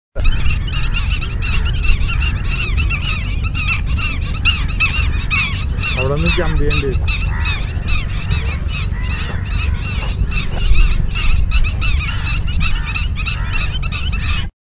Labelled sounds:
Black-winged Stilt (Himantopus himantopus)
- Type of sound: alarm call
- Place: Kodamthuruth, Alappuzha, Kerala, India
- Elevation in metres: 1
- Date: 2015-05-01 08:30